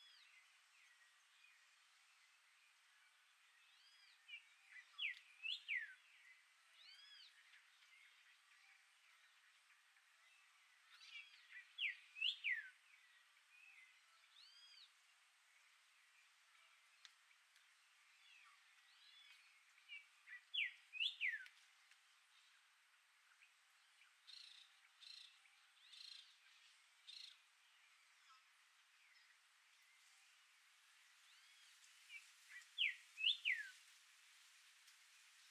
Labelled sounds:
Olivaceous Saltator (Saltator olivascens)
- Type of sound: song